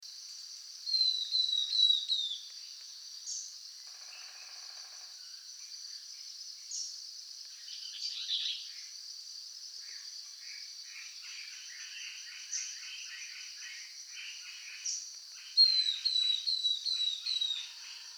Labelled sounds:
Northern Beardless Tyrannulet (Camptostoma imberbe)
- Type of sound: call, song
- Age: adult
- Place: San Bernardino National Wildlife Refuge, Cochise County, Arizona, United States
- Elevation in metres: 1100
- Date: 2022-06-23 09:32
- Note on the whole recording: not seen; in cottonwoods; interval shortened at 0:53, now about 50 m downstream, 6-10 m up in lower cottonwood branches, still not seen, songs interspersed with single high notes